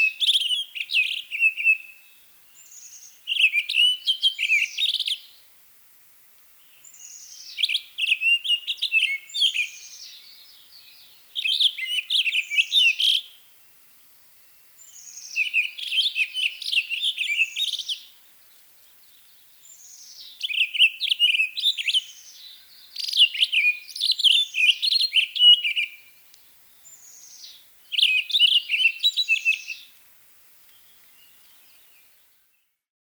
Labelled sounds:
Townsend's Solitaire (Myadestes townsendi)
- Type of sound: dawn song